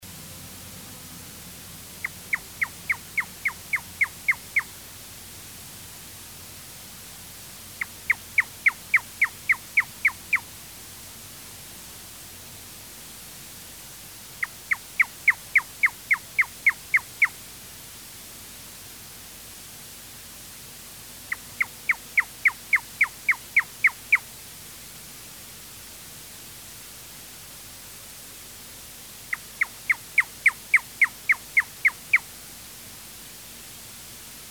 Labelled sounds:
Sandy Gallito (Teledromas fuscus)
- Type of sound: song
- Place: Salta: Tin Tin, PN Los Cardones, Argentina
- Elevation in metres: 2890
- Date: 2017-03-19 11:08
- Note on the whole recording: Same as in XC361142. Ad male alone, at end also duet. Echinopsis atacamensis cactus forest